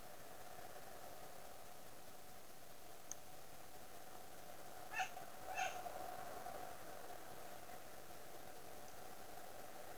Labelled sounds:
Short-eared Owl (Asio flammeus)
- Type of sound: call, flight call, nocturnal flight call
- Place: Tacumshin Lake (East End), County Wexford, Ireland
- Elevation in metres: 0
- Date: 2023-09-23 01:00